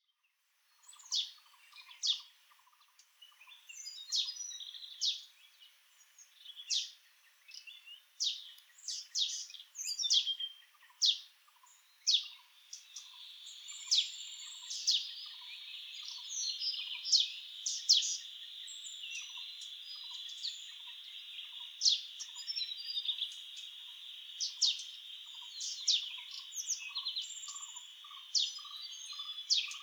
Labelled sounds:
Rufescent Prinia (Prinia rufescens)
- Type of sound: call
- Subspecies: beavani
- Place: Muang Nan Highlands - Forest NW, Luang Prabang, Laos
- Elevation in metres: 1400
- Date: 2023-04-16 07:15